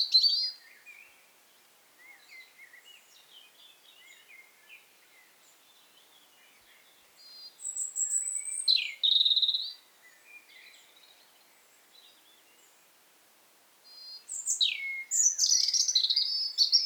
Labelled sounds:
European Robin (Erithacus rubecula)
- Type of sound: song